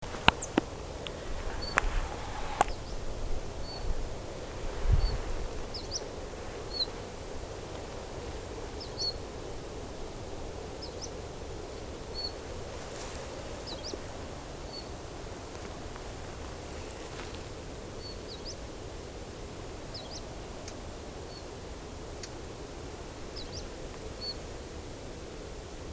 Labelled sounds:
Common Chiffchaff (Phylloscopus collybita)
- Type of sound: call
- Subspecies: tristis
- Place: Tulkibas, South Kazakhstan, Kazakhstan
- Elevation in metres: 1900
- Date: 2014-05-14 04:00